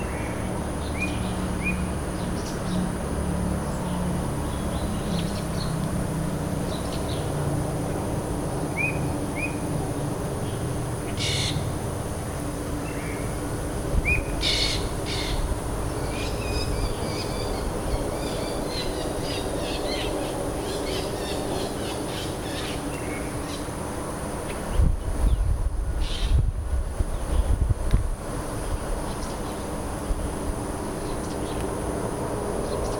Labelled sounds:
Black Drongo (Dicrurus macrocercus)
- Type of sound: call
- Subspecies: harterti
- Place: Taiwan (near Jiji), Nantou County, Taiwan Province, Taiwan
- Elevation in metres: 260
- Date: 2017-09-10 07:30